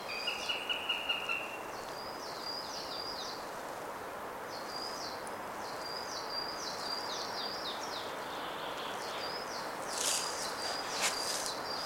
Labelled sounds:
Eurasian Sparrowhawk (Accipiter nisus)
- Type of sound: alarm call, call
- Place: Gmina Bircza (near Jasienica Sufczyńska), przemyski, Województwo podkarpackie, Poland
- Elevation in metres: 400
- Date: 2017-04-20 15:00